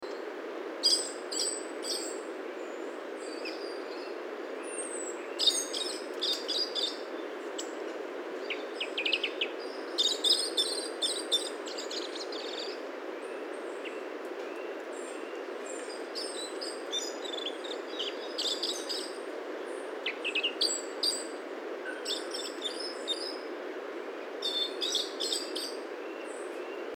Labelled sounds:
Blacksmith Thrush (Turdus subalaris)
- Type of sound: song
- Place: Itatiaia NP, RJ, Brazil
- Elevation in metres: 800
- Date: 2010-09-03 08:55
- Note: Bird not seen, id by Nacho Areta